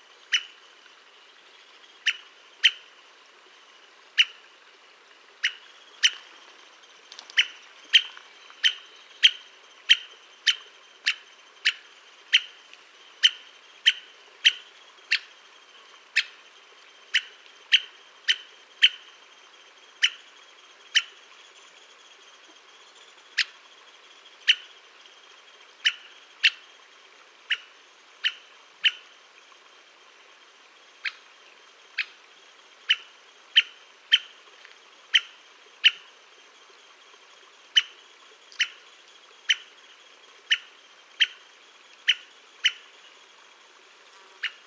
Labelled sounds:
American Three-toed Woodpecker (Picoides dorsalis)
- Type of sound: call